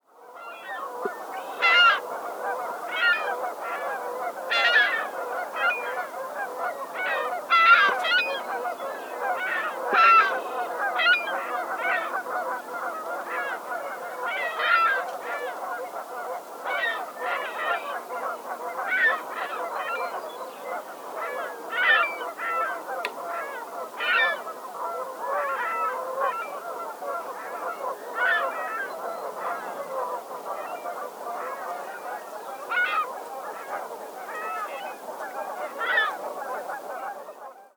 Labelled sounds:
California Gull (Larus californicus)
- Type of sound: call
- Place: Walden Reservoir, Jackson Co., Colorado, United States
- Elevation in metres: 2500
- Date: 2017-04-30 9:45